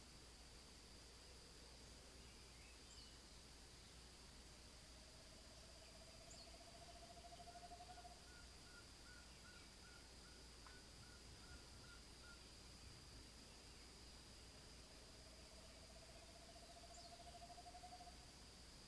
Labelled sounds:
Andean Pygmy Owl (Glaucidium jardinii)